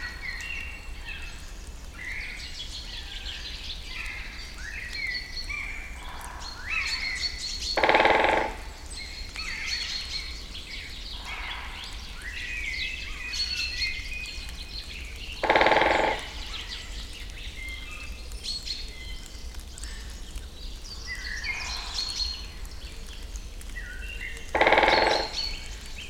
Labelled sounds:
Great Spotted Woodpecker (Dendrocopos major)